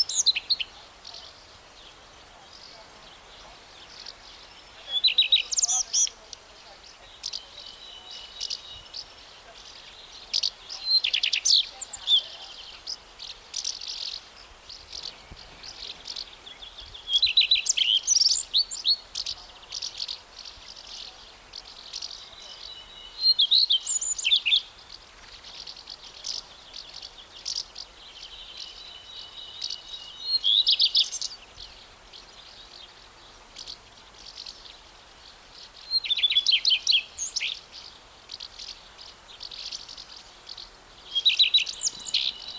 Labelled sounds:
Common Redstart (Phoenicurus phoenicurus)
- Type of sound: song